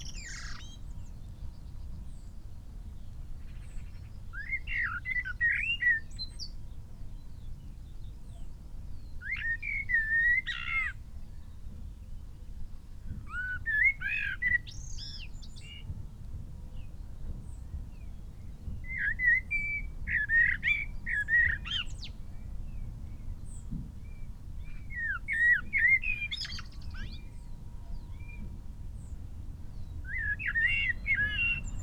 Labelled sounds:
Common Blackbird (Turdus merula)
- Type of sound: song